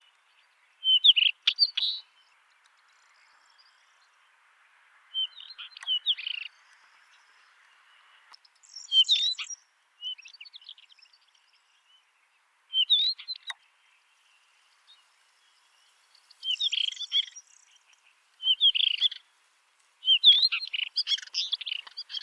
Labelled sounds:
Northern Wheatear (Oenanthe oenanthe)
- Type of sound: song
- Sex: male
- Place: Comuna Sarichioi, Județul Tulcea, Romania
- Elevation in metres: 50
- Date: 2014-05-05 17:30